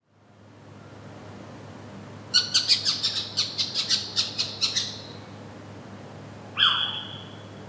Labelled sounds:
Little Owl (Athene noctua)
- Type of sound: call
- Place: Urbanização Mato Santo Espírito, Tavira, Faro, Portugal
- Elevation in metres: 30
- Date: 2021-09-01 01:17